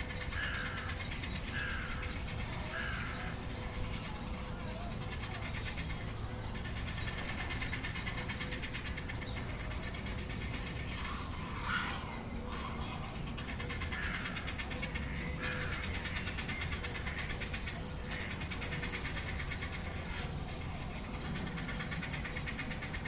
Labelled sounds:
Grey Heron (Ardea cinerea)